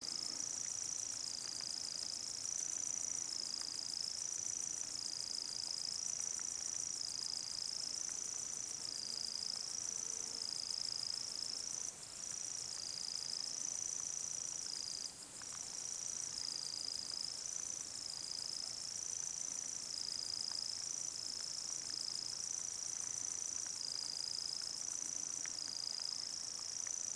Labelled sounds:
Common Grasshopper Warbler (Locustella naevia)
- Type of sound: song
- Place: Neretas pagasts, Nereta Municipality, Latvia
- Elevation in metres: 100
- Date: 2018-07-02 00:26
- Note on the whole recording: Untypical 'wavy' song